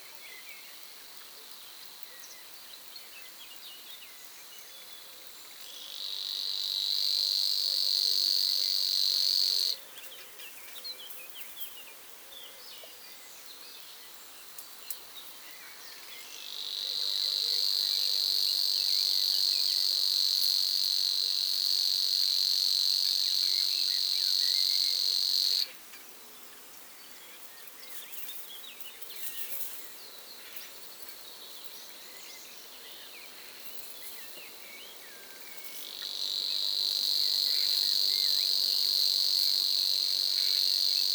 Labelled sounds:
Savi's Warbler (Locustella luscinioides)